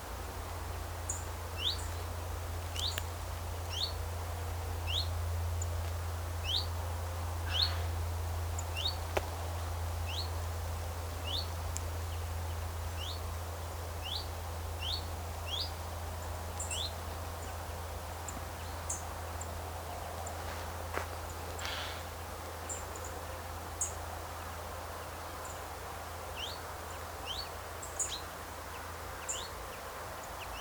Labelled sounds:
Common Chiffchaff (Phylloscopus collybita)
- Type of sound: call